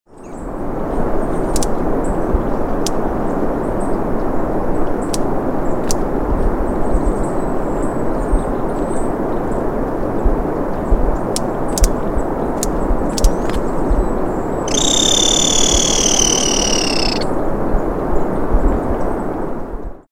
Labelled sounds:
Rufous-headed Pygmy Tyrant (Pseudotriccus ruficeps)
- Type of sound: bill/wing snapping and call
- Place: Jocha, Marcapata, Cusco, Peru
- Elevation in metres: 3200
- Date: 2008-05-05 8:00